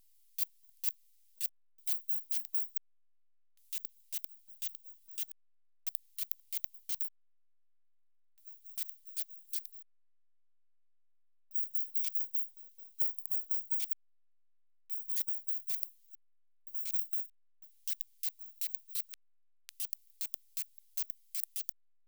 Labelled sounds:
Curve-tailed Plump Bush-cricket (Isophya camptoxypha)
- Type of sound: calling song
- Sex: male
- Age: adult
- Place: Mt Cindrel, clearing, 2013-07-11 loc.1, Romania
- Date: 2013-07-17 23:08
- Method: studio recording
- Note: male A